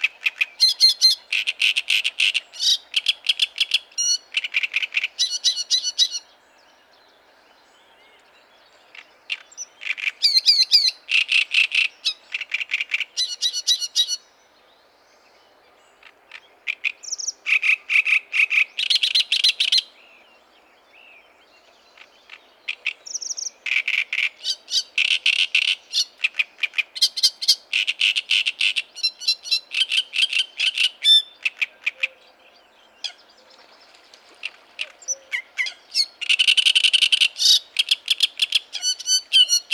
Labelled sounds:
Great Reed Warbler (Acrocephalus arundinaceus)
- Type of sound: song